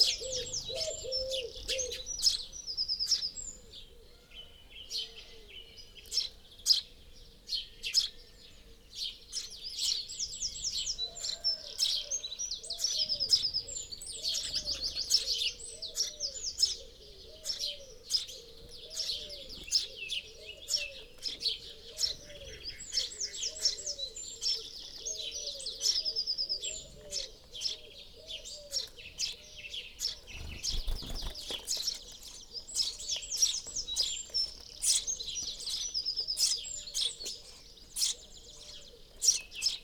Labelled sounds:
Eurasian Tree Sparrow (Passer montanus)
- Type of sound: call